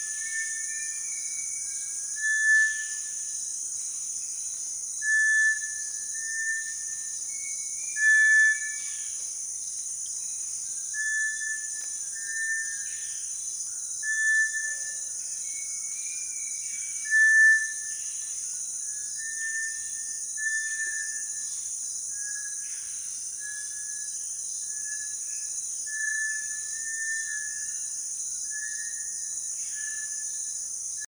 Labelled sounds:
Cinereous Tinamou (Crypturellus cinereus)
- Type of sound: song